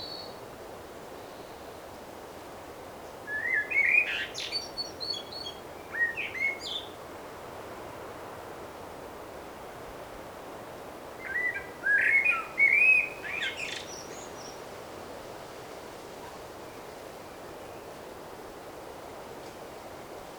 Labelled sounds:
Common Blackbird (Turdus merula)
- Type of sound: song